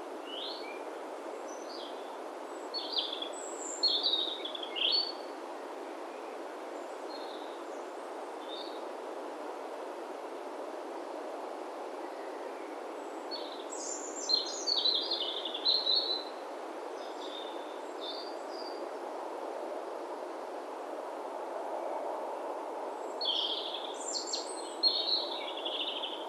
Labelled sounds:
European Robin (Erithacus rubecula)
- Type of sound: song